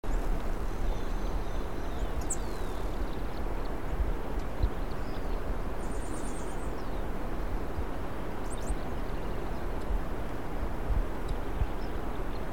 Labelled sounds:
Rusty Flowerpiercer (Diglossa sittoides)
- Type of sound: call, song
- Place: road to Incahuasi above Moyan, Ferrenafe, Lambayeque, Peru
- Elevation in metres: 2000
- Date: 2006-02-12 6:00